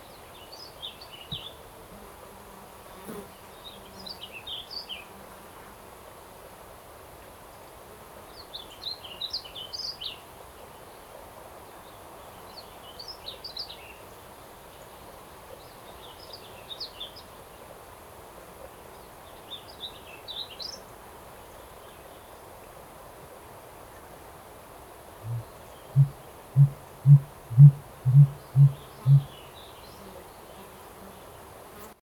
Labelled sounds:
Sooty Grouse (Dendragapus fuliginosus)
- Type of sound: song